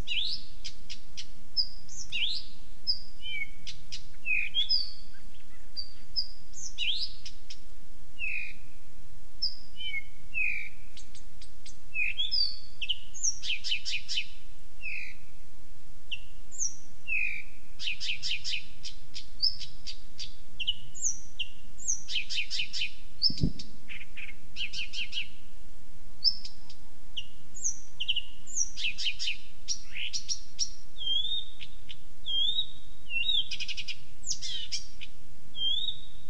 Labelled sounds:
Blyth's Reed Warbler (Acrocephalus dumetorum)
- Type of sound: song